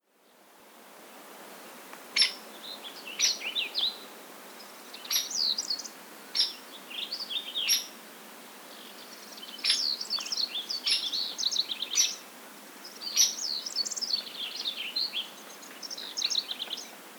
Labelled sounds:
Hairy Woodpecker (Leuconotopicus villosus)
- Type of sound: call
- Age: adult
- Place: Atascadero, Cerro Alto Campground, San Luis Obispo County, California, United States
- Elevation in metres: 300
- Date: 2020-05-14 7:24
- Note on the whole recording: (iXY Röde cardioid stereo mic, iphone 5s, Röde Rec app)